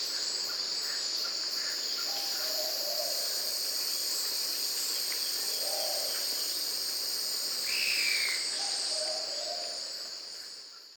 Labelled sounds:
Double-banded Pygmy Tyrant (Lophotriccus vitiosus)
- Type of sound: song